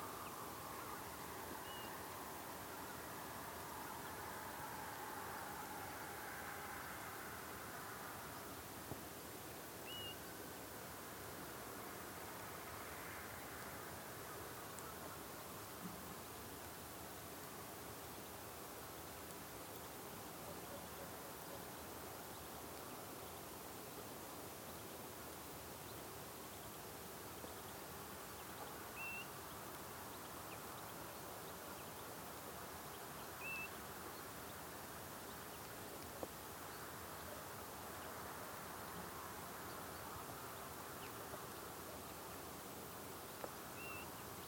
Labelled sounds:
European Golden Plover (Pluvialis apricaria)
- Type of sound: flight call
- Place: Kalmthout, Antwerpen, Vlaanderen, Belgium
- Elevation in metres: 20
- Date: 2020-11-05 08:00